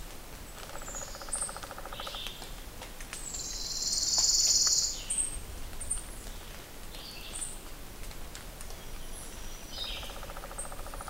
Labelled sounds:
Worm-eating Warbler (Helmitheros vermivorum)